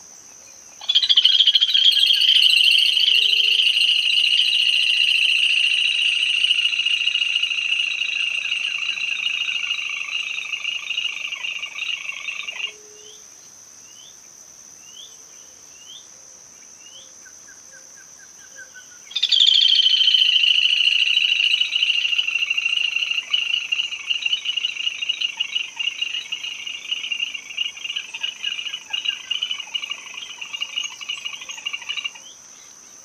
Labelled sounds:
Russet-crowned Crake (Rufirallus viridis)
- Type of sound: song
- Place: Setor Samambaia, mata seca, perto da UFG-Agronomia, Goiânia-Goiás, Brazil
- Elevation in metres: 750
- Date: 2019-01-29 8:33